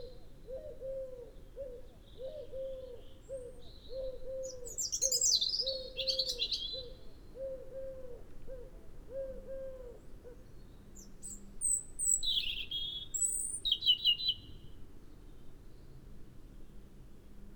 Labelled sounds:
European Robin (Erithacus rubecula)
- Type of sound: song